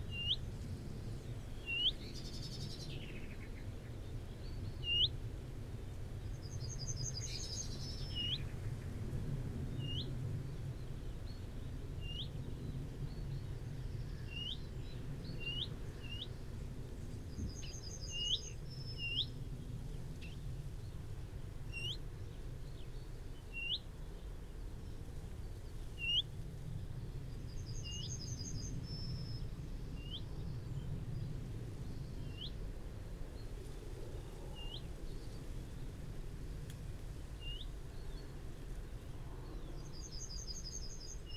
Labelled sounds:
Willow Warbler (Phylloscopus trochilus)
- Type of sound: call